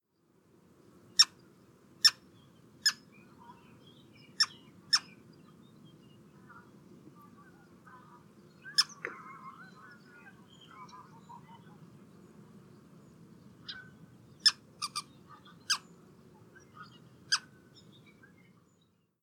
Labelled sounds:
Common Tern (Sterna hirundo)
- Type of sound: begging call, call
- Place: Werkendam, Werkendam, Noord-Brabant, Netherlands
- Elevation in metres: 0
- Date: 2017-07-21 10:00